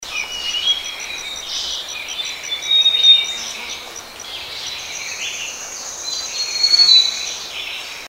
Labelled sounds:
Mountain Tailorbird (Phyllergates cucullatus)
- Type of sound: song
- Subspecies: coronatus
- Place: Nameri National Park, Assam, India
- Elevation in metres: 190
- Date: 2012-11-27 09:30